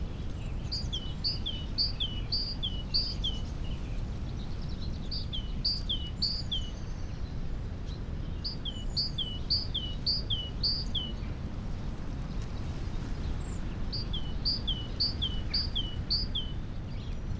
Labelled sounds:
Great Tit (Parus major)
- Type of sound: call, song
- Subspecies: newtoni
- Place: Ryedale District (near Helperthorpe), North Yorkshire, England, United Kingdom
- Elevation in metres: 80
- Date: 2024-02-04 09:29